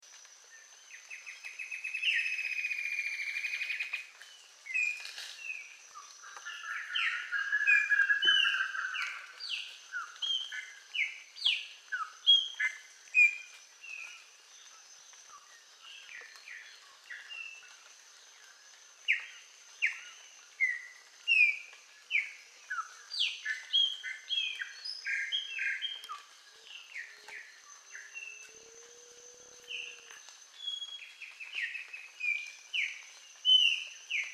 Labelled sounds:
Straight-billed Woodcreeper (Dendroplex picus)
- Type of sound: dawn song, song
- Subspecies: peruvianus
- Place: Barba Azul Nature Reserve, Beni, Bolivia
- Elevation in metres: 150
- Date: 2021-11-16 05:31